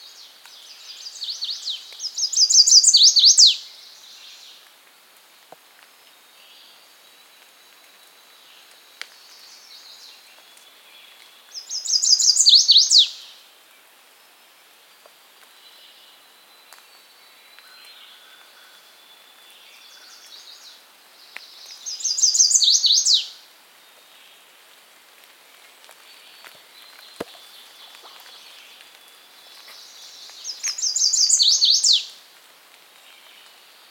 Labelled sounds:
Chestnut-sided Warbler (Setophaga pensylvanica)
- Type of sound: song